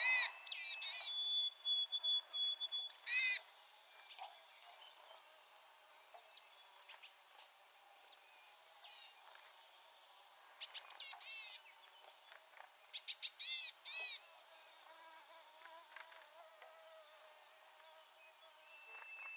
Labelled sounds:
Boreal Chickadee (Poecile hudsonicus)
- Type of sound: call